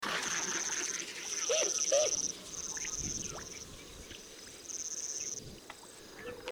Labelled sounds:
African Sacred Ibis (Threskiornis aethiopicus)
- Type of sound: call
- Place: Lake Boyo marshes, Ethiopia
- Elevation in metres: 1900
- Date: 2015-01-09 15:00
- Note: quiet calls given from a bird flushing at close range, on an open wetland near the lake